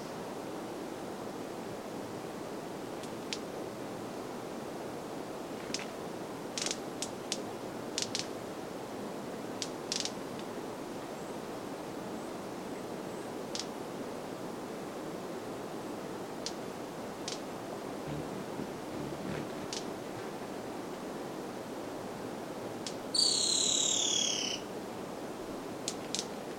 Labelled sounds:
Rufous-headed Pygmy Tyrant (Pseudotriccus ruficeps)
- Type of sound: song